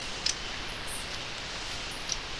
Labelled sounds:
Speckled Hummingbird (Adelomyia melanogenys)
- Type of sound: call
- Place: Sierra de Aroa, Yaracuy, Venezuela
- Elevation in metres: 1400
- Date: 2003-07-24 10:45
- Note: ID certainty 100%. (Archiv. tape 172 side A track 39 seq. A)